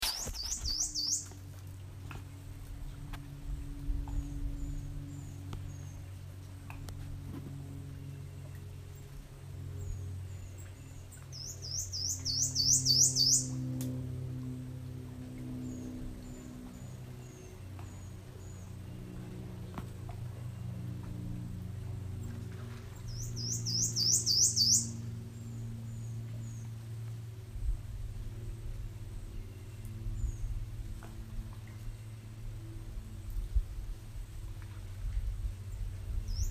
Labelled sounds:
Prothonotary Warbler (Protonotaria citrea)
- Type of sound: call, song
- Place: Florida (near DeLand), Volusia County, Florida, United States
- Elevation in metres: 0
- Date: 2017-05-10 14:30
- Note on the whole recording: Recorded via iPhone 7 and amplified with GarageBand. Bird seen near shallow, fresh water creek (Hontoon Dead Lake) perched on tree across creek. Briefly played recording of song to verify I was hear a Prothonotary. This attracted the attention of the individual and brought it within easy observational and recording range. Individual perched on various tree branches (mostly Cedar and Live Oak) and continued to sing. Individual exhibited classic, bright yellow breeding plumage